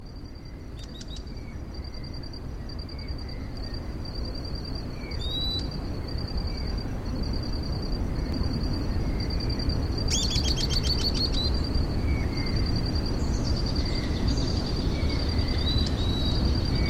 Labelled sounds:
Southern Beardless Tyrannulet (Camptostoma obsoletum)
- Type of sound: call, song
- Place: Campeche, Florianópolis, Santa Catarina state, Brazil
- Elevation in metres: 300
- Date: 2014-08-07 10:00